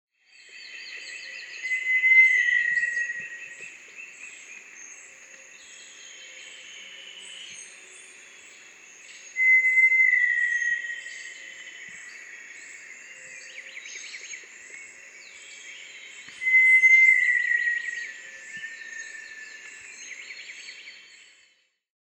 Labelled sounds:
Little Tinamou (Crypturellus soui)
- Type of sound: song
- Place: Mozeskreek area, W Suriname, Suriname
- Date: 2014-03-13 07:30